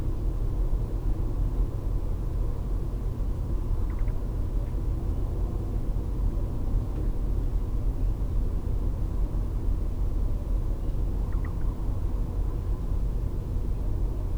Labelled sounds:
Black-billed Cuckoo (Coccyzus erythropthalmus)
- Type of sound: nocturnal flight call
- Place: Elkins Park, PA, United States
- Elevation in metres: 60
- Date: 2014-05-12 00:50